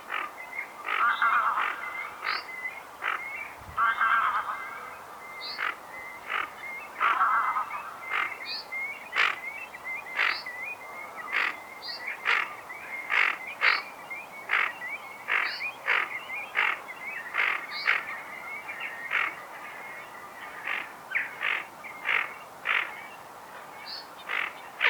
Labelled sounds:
Tufted Duck (Aythya fuligula)
- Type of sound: call